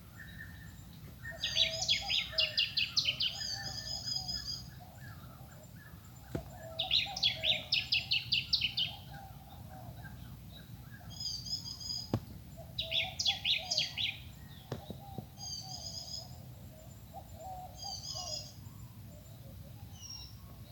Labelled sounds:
Lemon-bellied Flyrobin (Microeca flavigaster)
- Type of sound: song